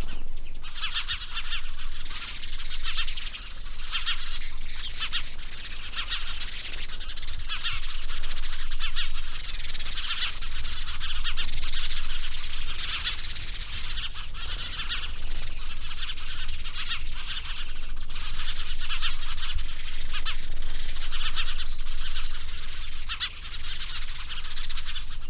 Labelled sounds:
Spanish Sparrow (Passer hispaniolensis)